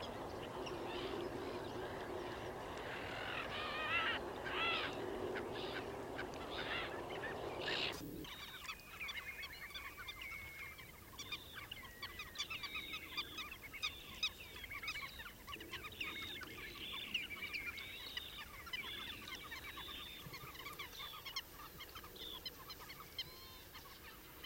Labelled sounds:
Black-tailed Godwit (Limosa limosa)
- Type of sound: Roosting flock